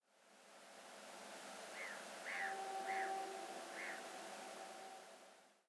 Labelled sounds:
Black-headed Gull (Chroicocephalus ridibundus)
- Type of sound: flight call, nocturnal flight call
- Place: Tychy Hetmańska (near Tychy), Tychy, śląskie, Poland
- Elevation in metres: 260
- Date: 2020-03-16 00:13